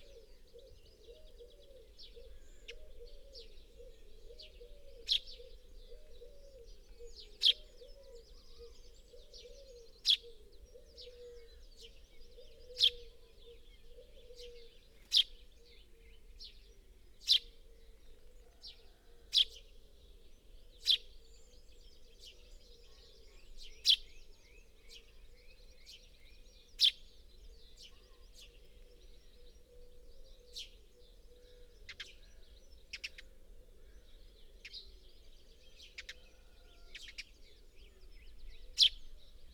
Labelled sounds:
Eurasian Tree Sparrow (Passer montanus)
- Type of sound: call